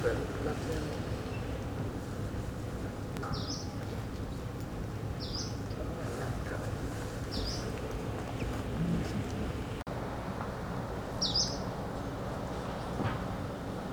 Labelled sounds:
Hume's Leaf Warbler (Phylloscopus humei)
- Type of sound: call
- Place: Helgoland, Schleswig-Holstein, Germany
- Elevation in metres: 20
- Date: 2017-11-20 16:00
- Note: one series of calls and after gap a single call closer - a little amplified